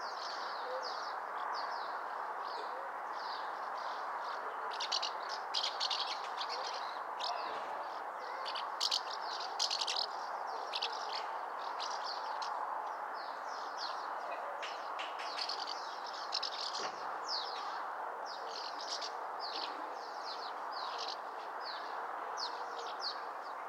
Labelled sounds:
Common House Martin (Delichon urbicum)
- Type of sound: flight call